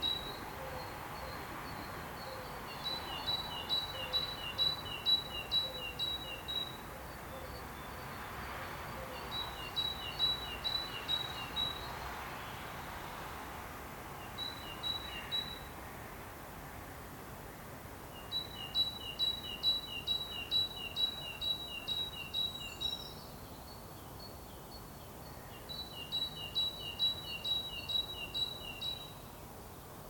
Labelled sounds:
Great Tit (Parus major)
- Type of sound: song